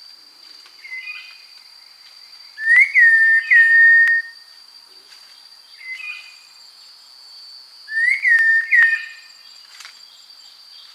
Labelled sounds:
Large Wren-Babbler (Turdinus macrodactylus)
- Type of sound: song